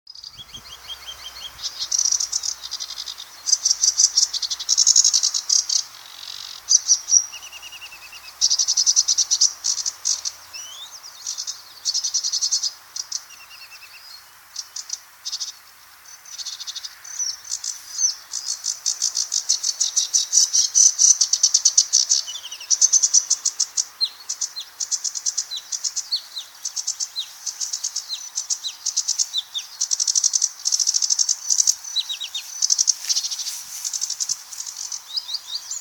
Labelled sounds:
Sedge Warbler (Acrocephalus schoenobaenus)
- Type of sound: song
- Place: Tollsträsket, Kirkkonummi, Uusimaa, Finland
- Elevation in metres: 10
- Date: 2013-05-11 07:47